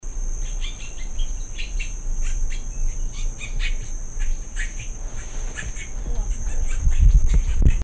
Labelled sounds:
Oceanic Flycatcher (Myiagra oceanica)
- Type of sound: song
- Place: Mt. Winipot, Tol, Chuuk, Micronesia
- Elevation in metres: 160
- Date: 1993-07-27